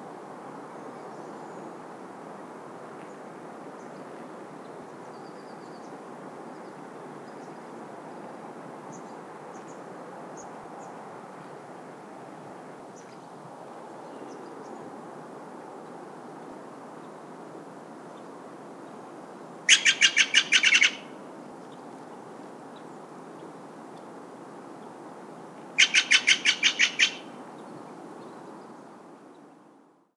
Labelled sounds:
Steller's Jay (Cyanocitta stelleri)